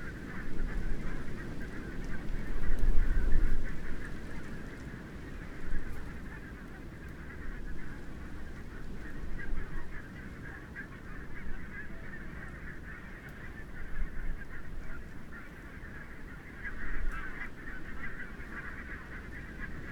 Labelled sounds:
Barnacle Goose (Branta leucopsis)